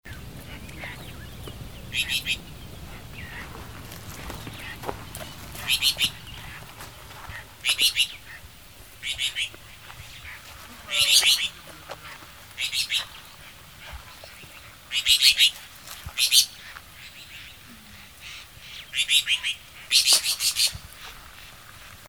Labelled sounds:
Yellow-billed Shrike (Corvinella corvina)
- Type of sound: call
- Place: Lemouroudugou lake, Cascades, Burkina Faso
- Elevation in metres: 280
- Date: 2011-03-13 11:30